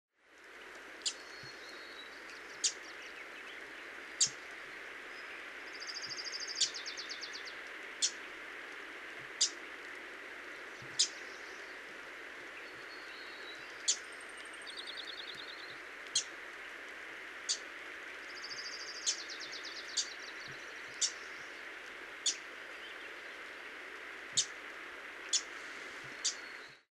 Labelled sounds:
Wilson's Warbler (Cardellina pusilla)
- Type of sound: call
- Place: Healy, Denali, Alaska, United States
- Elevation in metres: 420
- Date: 2016-06-06 05:30